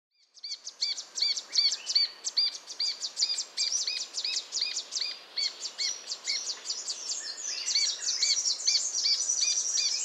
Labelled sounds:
Forest Double-collared Sunbird (Cinnyris fuelleborni)
- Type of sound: call, song
- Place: Chowo forest, Nyika NP, Zambia
- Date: 2017-12-09 08:15